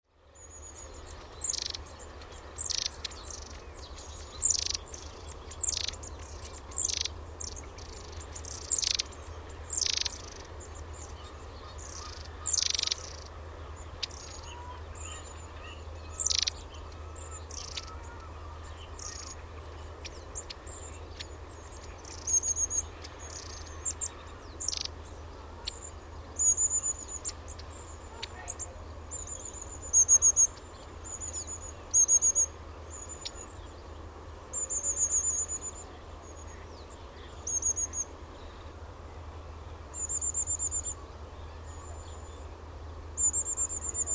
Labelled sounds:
Long-tailed Tit (Aegithalos caudatus)
- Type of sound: alarm call, call
- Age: adult
- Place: Rainham Marshes RPSB, Essex, England, United Kingdom
- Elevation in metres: 0
- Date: 2023-01-29 09:00